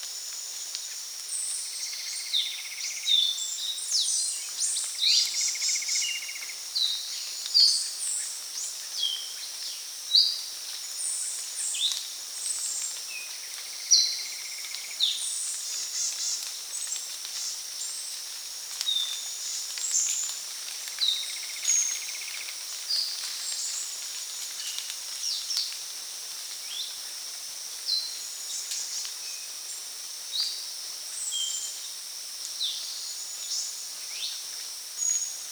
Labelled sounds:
Visayan Blue Fantail (Rhipidura samarensis)
- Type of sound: call